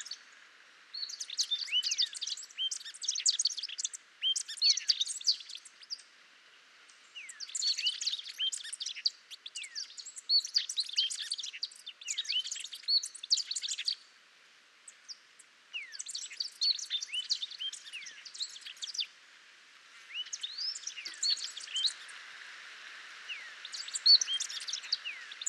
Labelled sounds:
White-vented Euphonia (Euphonia minuta)
- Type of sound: song